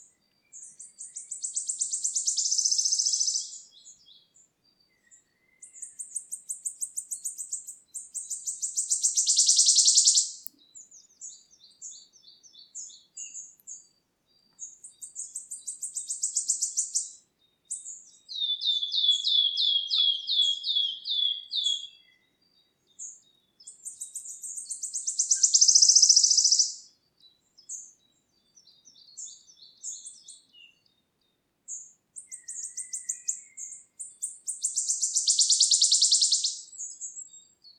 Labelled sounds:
Wood Warbler (Phylloscopus sibilatrix)
- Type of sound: song
- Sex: male
- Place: Oder-Spree (near Grunow-Dammendorf), Brandenburg, Germany
- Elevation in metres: 90
- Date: 2023-05-18 10:00